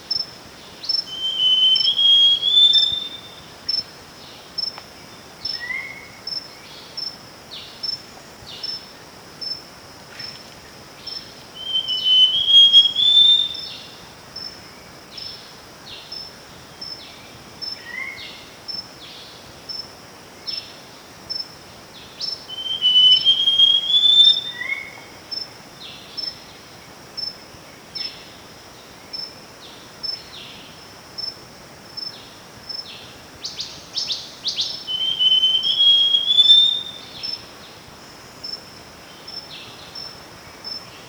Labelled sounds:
Scaly-crowned Babbler (Malacopteron cinereum)
- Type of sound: song